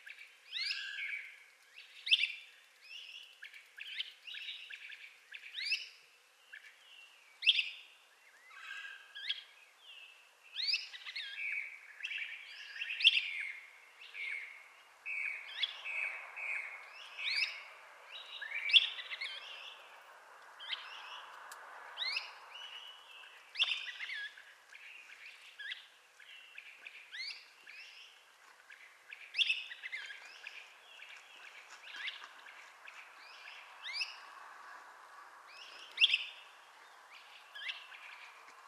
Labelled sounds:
Nutting's Flycatcher (Myiarchus nuttingi)
- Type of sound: dawn song